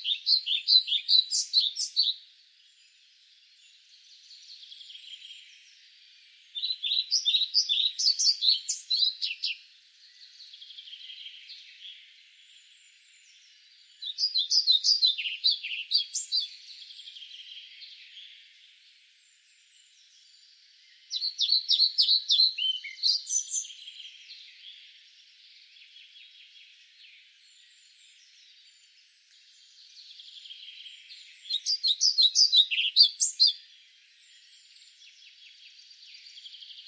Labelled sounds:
European Pied Flycatcher (Ficedula hypoleuca)
- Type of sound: song